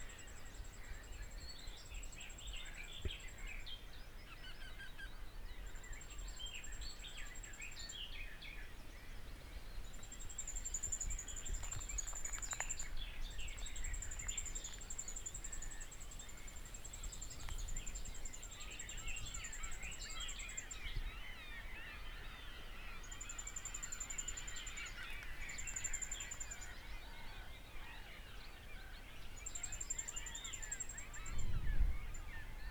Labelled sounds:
Eurasian Wryneck (Jynx torquilla)
- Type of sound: begging call, song
- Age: adult, juvenile
- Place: Ronneby Municipality, Blekinge län, Sweden
- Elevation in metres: 0
- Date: 2020-06-21 14:00
- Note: Begging calls heard from a dense stand of common reed. Never heard this sound before and I was looking for a bird of quit a different species. Two adult birds landed in a tree next to me. This and some help from other birders solved the case. A shortened version of the regular song is heard at 0:04 and 0:25. Never got to see the juveniles